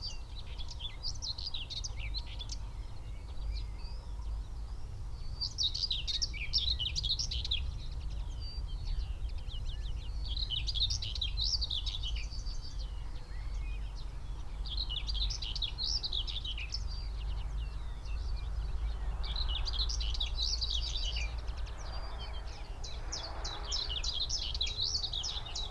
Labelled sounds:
Common Chiffchaff (Phylloscopus collybita)